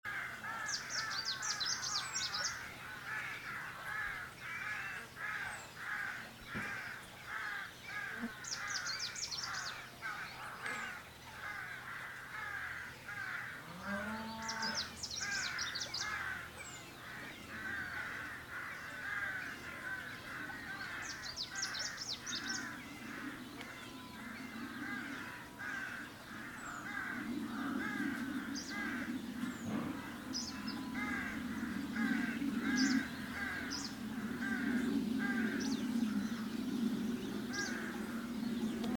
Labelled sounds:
Greenish Warbler (Phylloscopus trochiloides)
- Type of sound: song
- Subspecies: viridanus
- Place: Aydarly, Kazakhstan
- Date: 2009-05-17 10:00